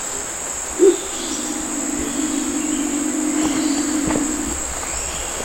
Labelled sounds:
Cinnamon-bellied Imperial Pigeon (Ducula basilica)
- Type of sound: song
- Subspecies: basilica
- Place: Weda, Central Halmahera, North Maluku, Indonesia
- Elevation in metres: 200
- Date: 2013-09-15 08:30